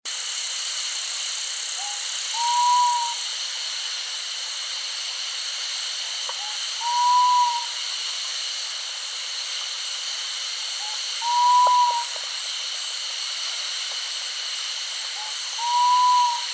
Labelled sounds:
Sapphire Quail-Dove (Geotrygon saphirina)
- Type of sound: song
- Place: Yasuni NP at Parakeet Lick, Orellana, Ecuador
- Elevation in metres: 250
- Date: 2009-07-03 10:30
- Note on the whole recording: Response to whistled imitation from a bird on ground on steep slope in gully by a small hill adjacent to brook near parakeet lick